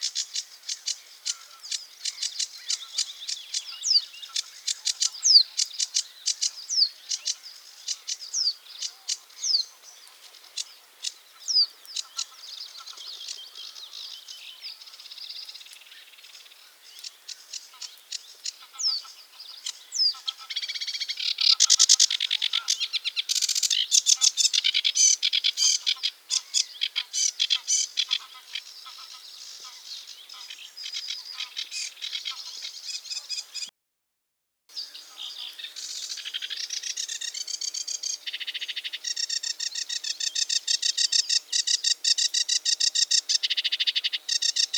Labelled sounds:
Sedge Warbler (Acrocephalus schoenobaenus)